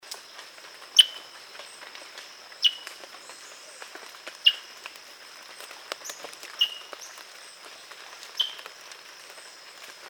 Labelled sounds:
Slaty Bristlefront (Merulaxis ater)
- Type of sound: call
- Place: Ubatuba, SP. Folha Seca, Brazil
- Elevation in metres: 10
- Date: 2006-03-11 07:02